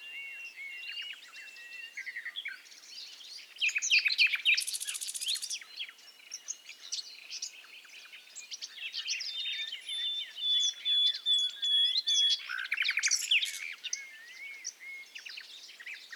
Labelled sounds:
Common Nightingale (Luscinia megarhynchos)
- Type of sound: song